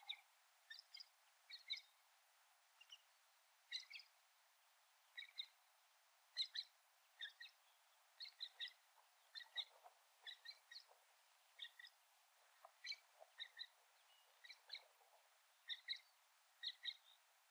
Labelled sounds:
Great Grey Shrike (Lanius excubitor)
- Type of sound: song